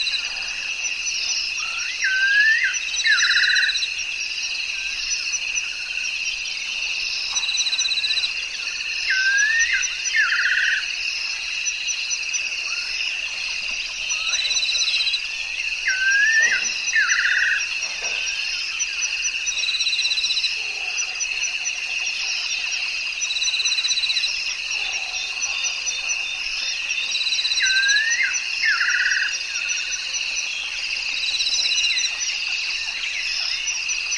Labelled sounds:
Black-shouldered Nightjar (Caprimulgus nigriscapularis)
- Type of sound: song